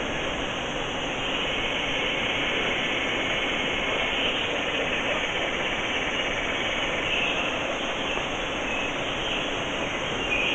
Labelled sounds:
Palm-nut Vulture (Gypohierax angolensis)
- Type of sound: call